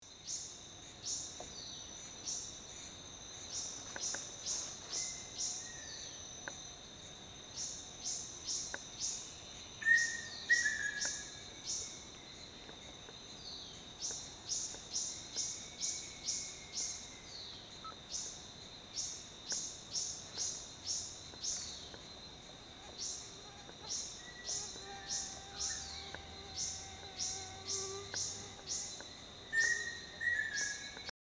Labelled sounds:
Black-faced Antthrush (Formicarius analis)
- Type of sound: song
- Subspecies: saturatus
- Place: Cerro Humo, Paria Peninsula, Venezuela
- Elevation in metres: 900
- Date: 2014-07-31 09:30
- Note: bird calling in dense cloud forest on the Cerro Humo trail